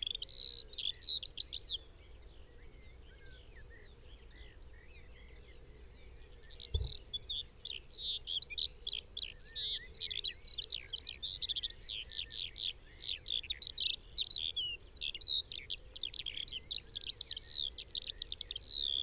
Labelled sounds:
Eurasian Skylark (Alauda arvensis)
- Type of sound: song